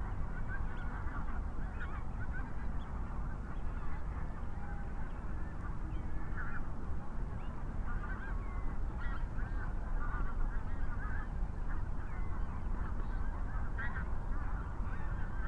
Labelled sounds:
Pink-footed Goose (Anser brachyrhynchus)